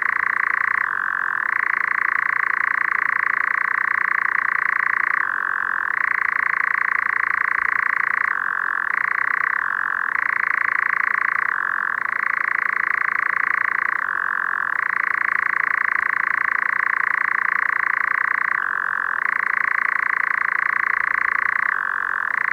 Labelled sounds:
European Nightjar (Caprimulgus europaeus)
- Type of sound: song